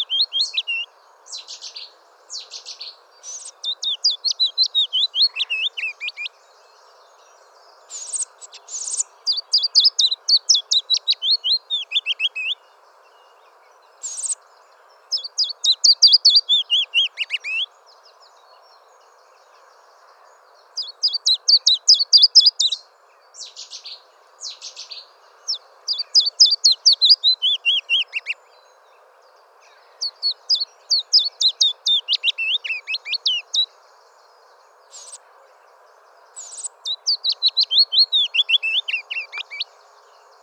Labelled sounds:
Willow Warbler (Phylloscopus trochilus)